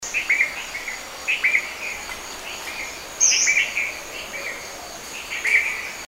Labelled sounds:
Red-vented Bulbul (Pycnonotus cafer)
- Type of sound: call
- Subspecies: bengalensis
- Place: Wildgrass Lodge, Golaghat, Assam, India
- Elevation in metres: 90
- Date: 2012-11-25 13:30